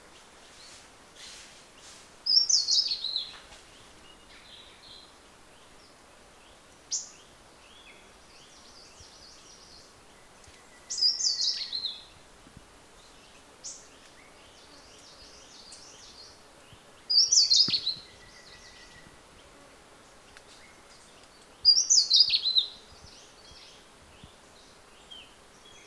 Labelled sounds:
Chestnut-headed Tesia (Cettia castaneocoronata)
- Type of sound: call, song
- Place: KM21 Ridge Trail, Doi Angkhang, Chiang Mai, Thailand
- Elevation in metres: 1600
- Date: 2014-02-28 16:00
- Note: Two birds on densely vegetated forest floor, on slope with bamboo. Below km 21, northeast of Ban Luang, at 1750m